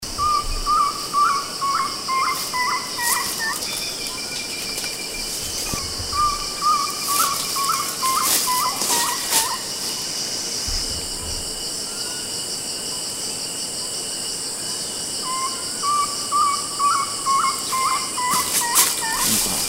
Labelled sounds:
Red-billed Dwarf Hornbill (Lophoceros camurus)
- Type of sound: song
- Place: Bobiri Butterfly Reserve, Ghana
- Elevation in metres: 300
- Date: 2010-03-09
- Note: A single bird calling from high up in the canopy at Bobiri